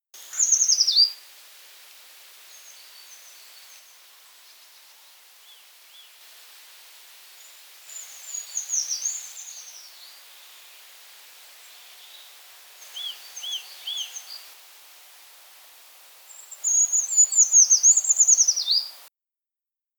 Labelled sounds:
Eurasian Treecreeper (Certhia familiaris)
- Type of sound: song
- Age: adult
- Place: NSG Seeholz (near Dießen am Ammersee), Landsberg/L., Oberbayern, Bayern, Germany
- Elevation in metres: 550
- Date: 2022-02-14 11:19